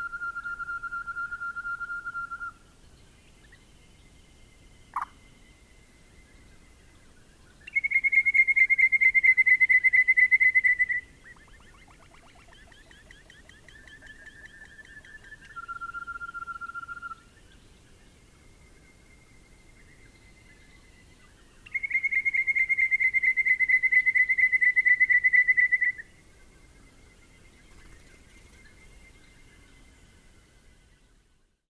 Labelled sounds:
Spiny-cheeked Honeyeater (Acanthagenys rufogularis)
- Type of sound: dawn song